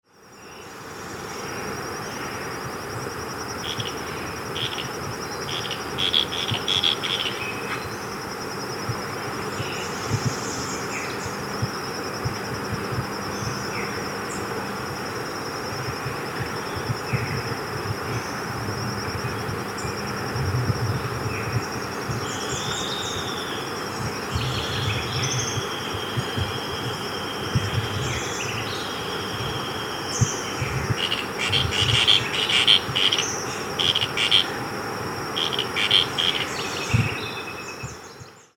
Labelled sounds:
Masked Tityra (Tityra semifasciata)
- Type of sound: call
- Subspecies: nigriceps
- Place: Pichincha: ridge between Río Mindo and Río Nambillo, 3 km SE Mindo, Ecuador
- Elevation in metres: 1600
- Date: 1997-03-06 08:55